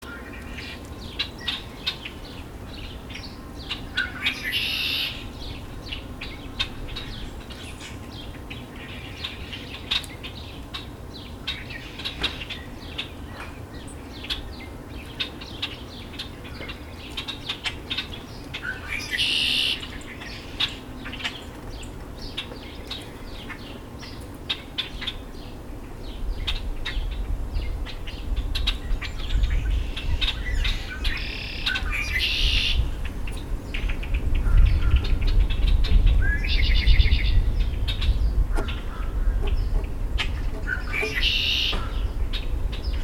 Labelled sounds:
Red-winged Blackbird (Agelaius phoeniceus)
- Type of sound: call, song
- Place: Oyster Bay, Nassau, New York, United States
- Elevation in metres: 10
- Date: 2015-03-13 12:00